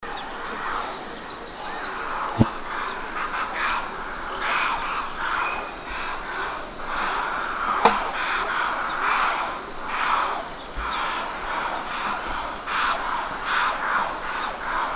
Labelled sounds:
Buff-headed Coucal (Centropus milo)
- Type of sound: call, song
- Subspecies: milo
- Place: Chupukama Ridge Guadalcanal 1320m, Solomon Islands
- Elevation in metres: 1300
- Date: 2015-09-14 11:31